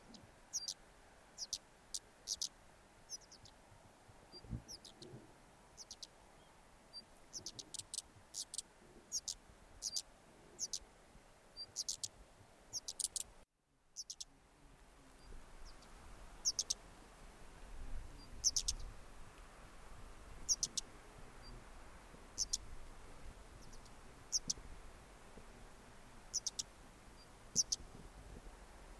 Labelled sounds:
Güldenstädt's Redstart (Phoenicurus erythrogastrus)
- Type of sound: call